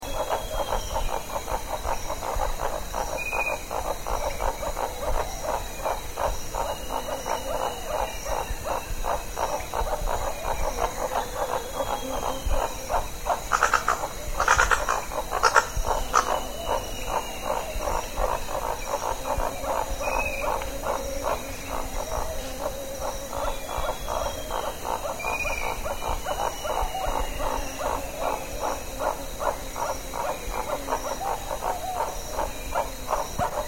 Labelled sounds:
Black-throated Toucanet (Aulacorhynchus atrogularis)
- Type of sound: call, song
- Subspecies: atrogularis
- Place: Serranía Pilón, Pilón Lajas Biosphere Reserve, Beni, Bolivia
- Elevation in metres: 350
- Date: 1996-11-16 16:44
- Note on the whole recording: Certainty: 95%. Party of four. At 700 m altitude